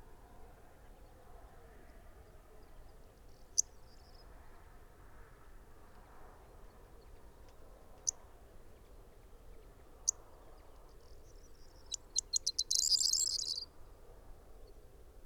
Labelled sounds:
Corn Bunting (Emberiza calandra)